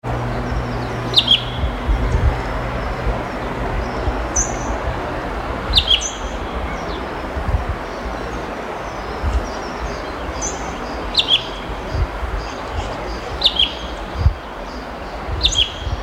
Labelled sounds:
Striated Bulbul (Alcurus striatus)
- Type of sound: call, song
- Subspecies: arctus
- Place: Trashigang, Bhutan
- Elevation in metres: 540
- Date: 1995-01-23 09:30